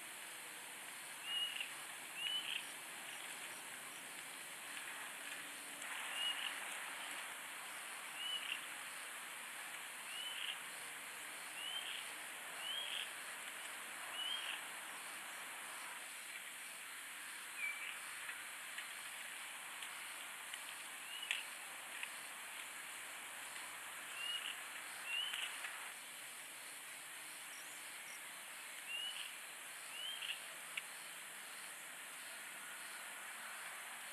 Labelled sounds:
White-tailed Kite (Elanus leucurus)